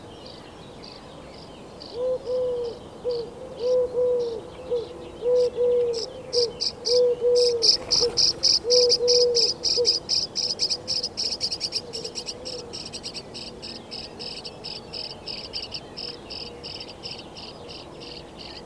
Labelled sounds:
Common Starling (Sturnus vulgaris)
- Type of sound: begging call
- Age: nestling
- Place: Massena (near Villeneuve-d'Ascq), Nord, Hauts-de-France, France
- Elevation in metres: 30
- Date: 2022-05-02 06:10
- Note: Common starlings nesting in the roof where I put my recorder for nocmig. One can hear what I think is the wing flaps of an adult coming to feed them. The young birds hatched when I was away on vacation, so they should be between 9 and 12 days old. It is not obvious on this part of the recording, but on other parts it is clear that there are at least two youngs in the nest. Normalized at -3 dB